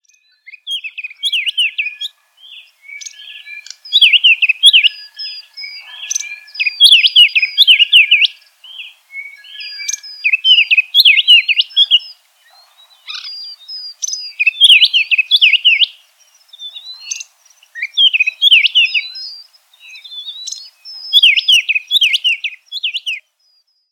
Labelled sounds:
White-browed Scrub Robin (Cercotrichas leucophrys)
- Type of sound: song
- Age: adult
- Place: City of Matlosana (near Klerksdorp), Southern DC, North West, South Africa
- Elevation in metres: 1400
- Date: 2021-05-02 17:00
- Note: Calling while hidden thorn trees